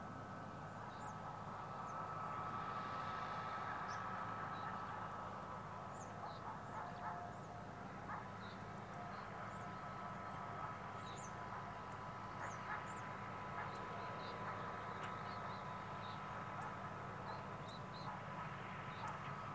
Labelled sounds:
Hawfinch (Coccothraustes coccothraustes)
- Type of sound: flight call
- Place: Kruishoutem, Oost-Vlaanderen, Vlaanderen, Belgium
- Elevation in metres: 40
- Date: 2017-10-19 10:00
- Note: no modification, no filters used